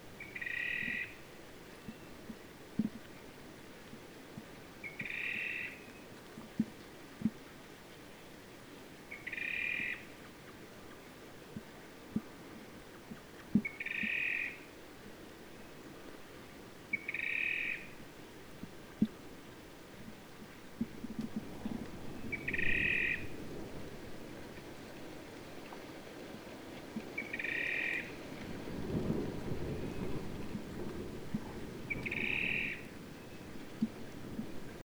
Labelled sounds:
Panao Antpitta (Grallaria oneilli)
- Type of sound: song?